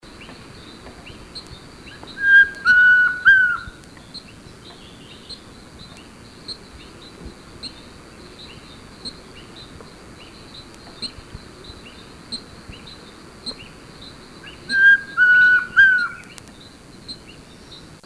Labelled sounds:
Chestnut-crowned Antpitta (Grallaria ruficapilla)
- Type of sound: song
- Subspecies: connectens
- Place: Loja: Celica mts: E Alamor: Tierra Colorada, Ecuador
- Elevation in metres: 1650
- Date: 1991-02-11